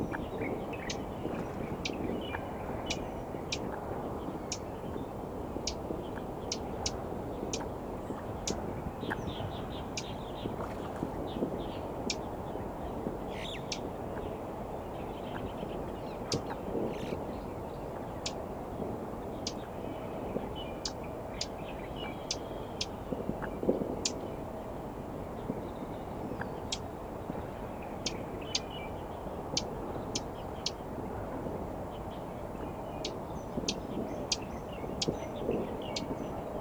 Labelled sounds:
Dusky Warbler (Phylloscopus fuscatus)
- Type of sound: call